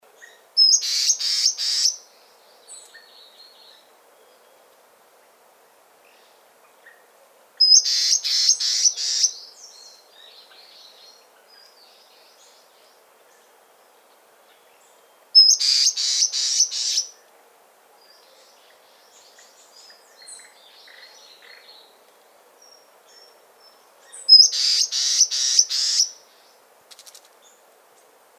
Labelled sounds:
Rufous-tailed Antbird (Drymophila genei)
- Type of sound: song
- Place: Pico Caledônia, RJ, Brazil
- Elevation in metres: 1650
- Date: 2005-05-29 07:00